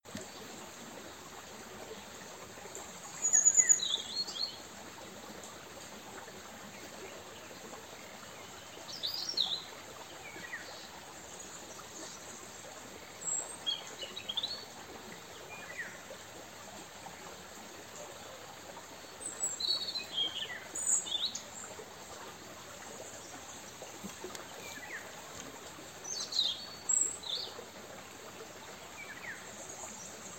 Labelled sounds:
European Robin (Erithacus rubecula)
- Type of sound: song
- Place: Cuenca Alta del Manzanares (near Soto del Real), Madrid, Comunidad de Madrid, Spain
- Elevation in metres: 950
- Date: 2020-05-17 18:40